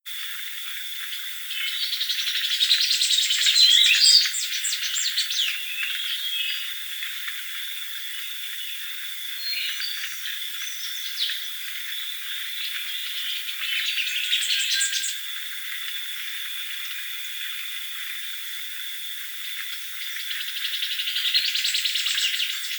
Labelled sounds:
Oleaginous Hemispingus (Sphenopsis frontalis)
- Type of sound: song
- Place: AICA La Patasola, Vereda Boquía, Salento, Quindio, Colombia
- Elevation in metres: 2300
- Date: 2010-03-22 10:00